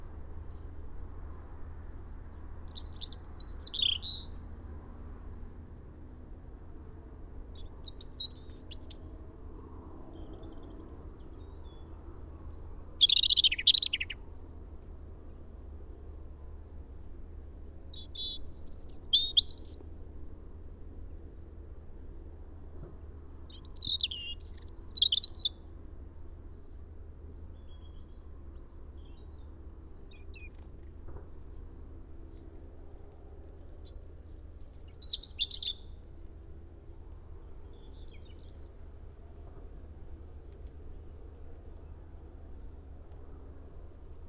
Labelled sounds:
European Robin (Erithacus rubecula)
- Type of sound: song
- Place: Ryedale District (near West Lutton), North Yorkshire, England, United Kingdom
- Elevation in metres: 100
- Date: 2017-02-14 08:31
- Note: Robin song and calls... not filtered ... parabolic ... background noise ... and the County Council road mending in the distance